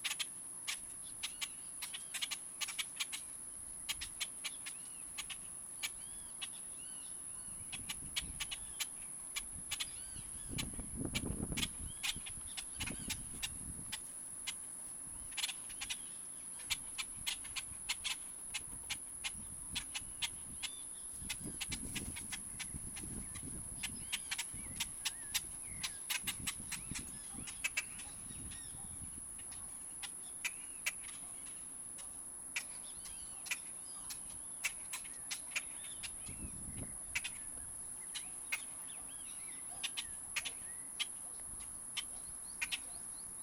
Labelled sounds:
Great-tailed Grackle (Quiscalus mexicanus)
- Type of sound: alarm call